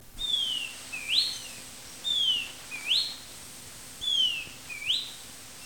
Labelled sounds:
Varzea Schiffornis (Schiffornis major)
- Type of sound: song
- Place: La Selva lodge, Napo, Ecuador
- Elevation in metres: 200
- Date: 1992-12-23
- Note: ID certainty 100%. (Archiv. tape 22 side B track 25 seq. B)